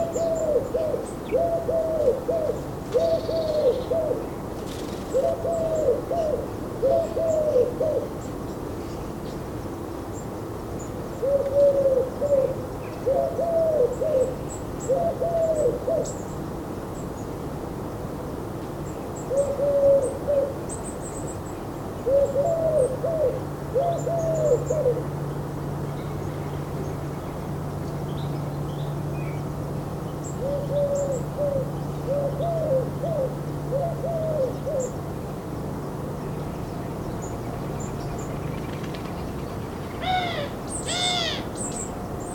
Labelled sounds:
Eurasian Collared Dove (Streptopelia decaocto)